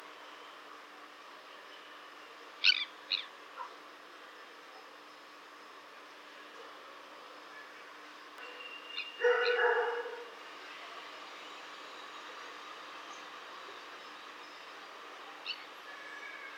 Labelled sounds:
Sandwich Tern (Thalasseus sandvicensis)
- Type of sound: flight call, nocturnal flight call
- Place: Plaça Vila VNG - Catalunya, Spain
- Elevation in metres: 20
- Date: 2021-03-25 20:36
- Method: field recording, in the hand